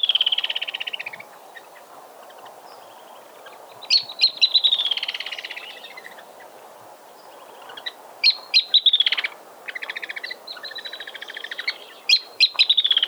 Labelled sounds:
Creamy-crested Spinetail (Cranioleuca albicapilla)
- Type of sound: song